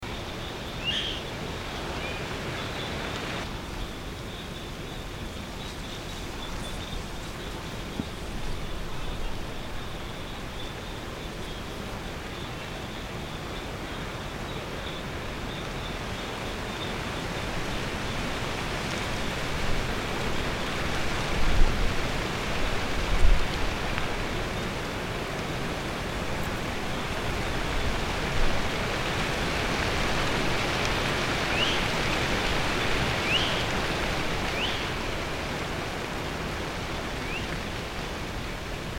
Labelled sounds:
Black-winged Kite (Elanus caeruleus)
- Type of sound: call
- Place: Fields south of Shuhe, nr Lijiang, Yunnan, China
- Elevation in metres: 2420
- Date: 2012-06-13 09:30